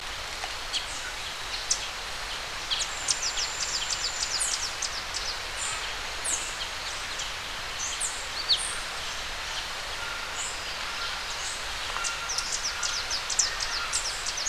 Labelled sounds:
Streak-capped Antwren (Terenura maculata)
- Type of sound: call
- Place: Ubatuba - Pica Pau area, Sao Paulo, Brazil
- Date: 2004-07-25 08:15
- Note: ID certainty 100%. (Archiv. tape 324 side A track 4 seq. C)